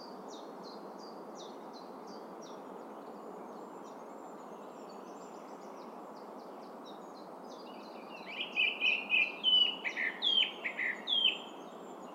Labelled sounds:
Song Thrush (Turdus philomelos)
- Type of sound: song